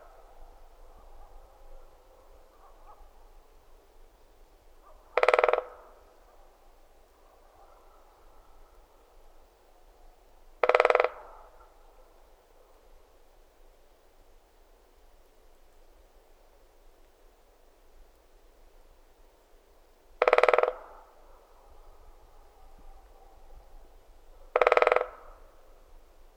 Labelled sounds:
Great Spotted Woodpecker (Dendrocopos major)